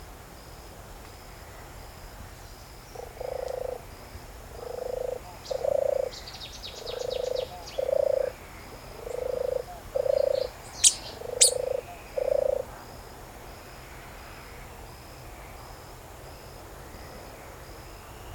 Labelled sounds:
European Turtle Dove (Streptopelia turtur)
- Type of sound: song
- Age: adult
- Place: Arrondissement de Calvi (near Palasca), Haute-Corse, Corsica, France
- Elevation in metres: 0
- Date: 2023-07-12 06:20